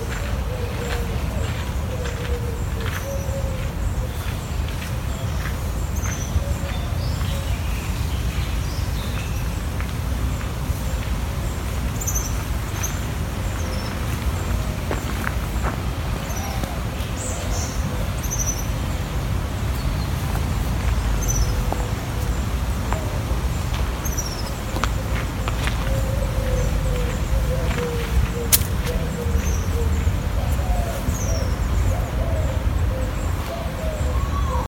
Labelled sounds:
European Serin (Serinus serinus)
- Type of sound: call